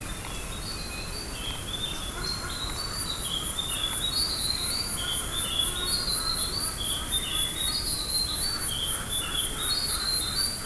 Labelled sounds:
Forest Robin (Stiphrornis erythrothorax)
- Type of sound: song
- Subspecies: xanthogaster
- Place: Mabira Forest Reserve (The Rain Forest Lodge), Buikwe district, Uganda
- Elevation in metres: 1300
- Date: 2013-06-15 17:45